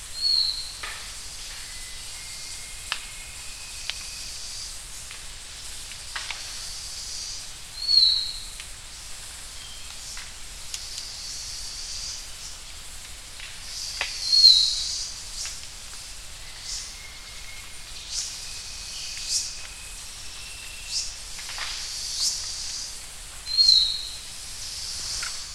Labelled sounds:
Peruvian Antpitta (Grallaricula peruviana)
- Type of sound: song